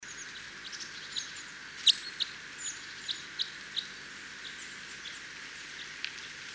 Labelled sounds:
Red Crossbill (Loxia curvirostra)
- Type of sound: flight call
- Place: Svista, Vallentuna Municipality, Stockholms län, Sweden
- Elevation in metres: 20
- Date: 2021-11-15 06:30
- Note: Red crossbill, type N11. Birds passing by. Automatic recording. Telinga Pro PIP4 + Zoom H4n pro